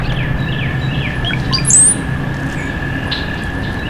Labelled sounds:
Brown-headed Cowbird (Molothrus ater)
- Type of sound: song
- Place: Michigan, Lake Erie Metropark, United States
- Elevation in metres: 175
- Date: 2007-04-24